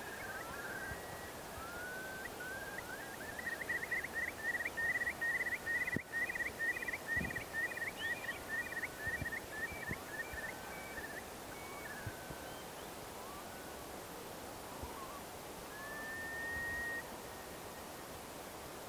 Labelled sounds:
Eurasian Curlew (Numenius arquata)
- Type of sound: song